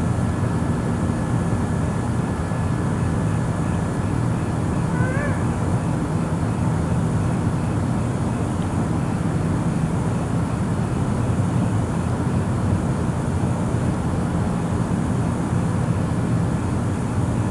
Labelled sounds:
Great Horned Owl (Bubo virginianus)
- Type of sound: nocturnal flight call